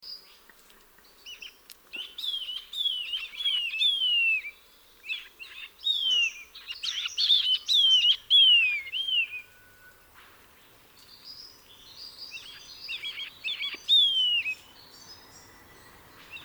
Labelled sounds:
Shining Bronze Cuckoo (Chrysococcyx lucidus)
- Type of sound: song
- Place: Barkers Vale, Kyogle Council, New South Wales, Australia
- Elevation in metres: 1100
- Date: 2018-11-04 10:30
- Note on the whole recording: Flock of more than dozen birds feeding in tree